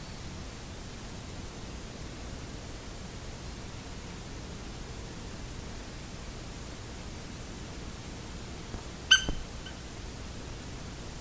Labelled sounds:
Lineated Woodpecker (Dryocopus lineatus)